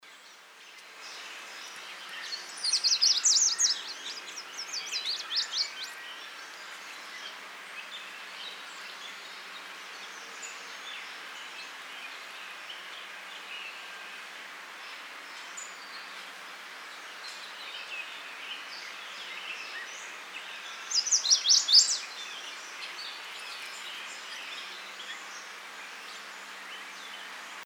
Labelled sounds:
Chestnut-sided Warbler (Setophaga pensylvanica)
- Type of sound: song
- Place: W Lancaster, Lancaster Co., Pennsylvania, United States
- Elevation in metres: 130
- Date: 2012-05-07 10:15
- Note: Natural song from a male foraging about 3m up in small elms in understory of second growth greenspace